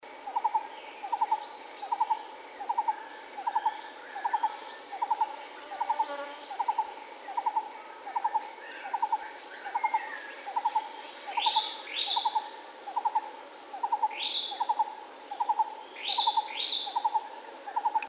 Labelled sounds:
Pale-legged Leaf Warbler (Phylloscopus tenellipes)
- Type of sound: call
- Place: Cát Tiên National Park, Tân Phú, Dong Nai, Vietnam
- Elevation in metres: 140
- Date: 2014-03-14 07:15
- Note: (This could be Sakhalin Leaf Warbler Phylloscopus borealoides which is inseparable in the field on present knowledge). Same bird as XC200730